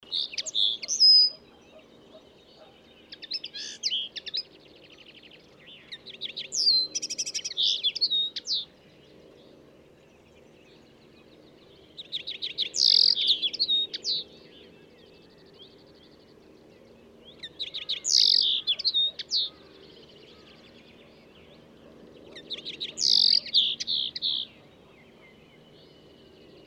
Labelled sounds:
Common Linnet (Linaria cannabina)
- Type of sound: song
- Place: Nantoux, Côte-d'Or, Bourgogne, France
- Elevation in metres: 320
- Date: 2005-05-08 08:00